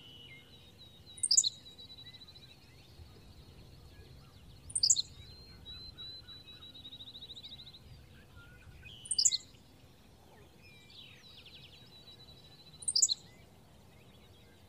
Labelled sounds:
Henslow's Sparrow (Centronyx henslowii)
- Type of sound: song